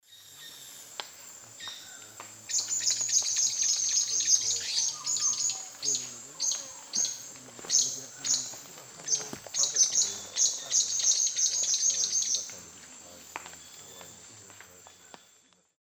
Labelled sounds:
Edwards's Fig Parrot (Psittaculirostris edwardsii)
- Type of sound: Calls
- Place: Paupe, Frieda River, East Sepik Province, Papua New Guinea
- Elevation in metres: 75
- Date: 2010-06-03 08:00
- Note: At least two birds perched